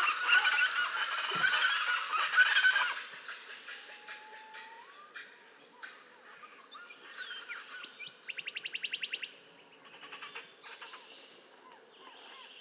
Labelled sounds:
Rufous-bellied Chachalaca (Ortalis wagleri)